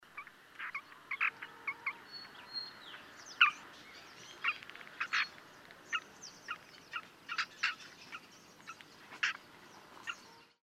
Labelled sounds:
Northern Carmine Bee-eater (Merops nubicus)